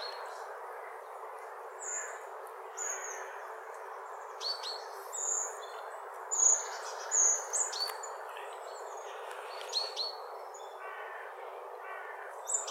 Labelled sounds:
Short-toed Treecreeper (Certhia brachydactyla)
- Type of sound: call